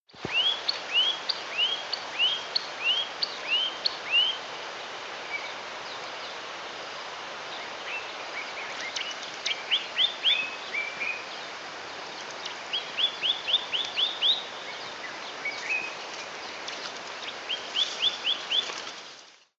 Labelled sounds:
Red-faced Cisticola (Cisticola erythrops)
- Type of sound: call
- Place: Cultivated lands at edge of Rusitu Forest, adjacent to Rusitu River, nr Chipinge, Manica Province, Zimbabwe
- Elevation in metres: 380
- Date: 1993-01-12 10:55
- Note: Bird calling in secondary vegetation growing amidst subsistence cultivation, near strong-flowing river. Original analogue recording converted to digital. Recording modified slightly, using high pass and low pass filtering, as well as slight amplification